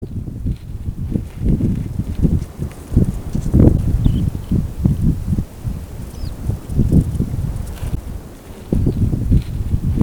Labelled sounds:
Long-toed Stint (Calidris subminuta)
- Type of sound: flight call
- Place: Khasanskiy rayon, Primorskiy kray, Russian Federation
- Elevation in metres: 130
- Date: 2015-05-07 07:00